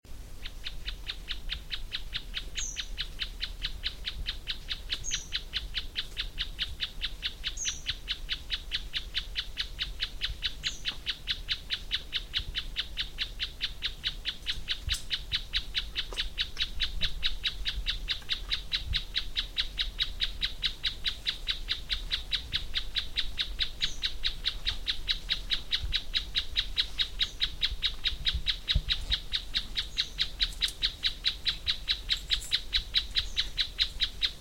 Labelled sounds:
Mouse-colored Tapaculo (Scytalopus speluncae)
- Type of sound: song
- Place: Gleba maior Reserva Biológica Estadual do Sassafrás, Doutor Pedrinho, Santa Catarina, Brazil
- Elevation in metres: 920
- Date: 2008-07-23